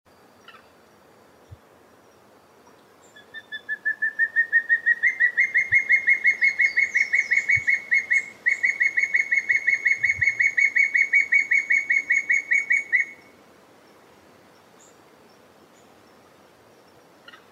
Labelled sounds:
Great Black Hawk (Buteogallus urubitinga)
- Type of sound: song
- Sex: female
- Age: adult
- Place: Córrego Bebedouro, Patrocínio, Minas Gerais state, Brazil
- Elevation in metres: 1000
- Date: 2021-06-03 10:00